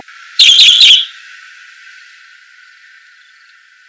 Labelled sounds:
Yellow-throated Bush Sparrow (Gymnoris superciliaris)
- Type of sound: call
- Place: City of Matlosana (near Klerksdorp), Southern DC, North West, South Africa
- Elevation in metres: 1400
- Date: 2020-12-05 14:30
- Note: Calling thick bush